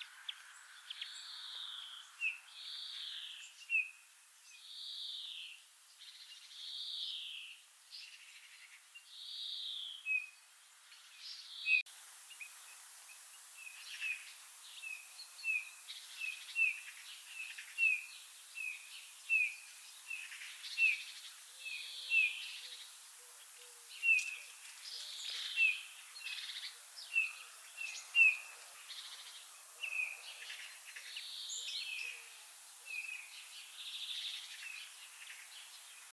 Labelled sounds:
Eurasian Bullfinch (Pyrrhula pyrrhula)
- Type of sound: call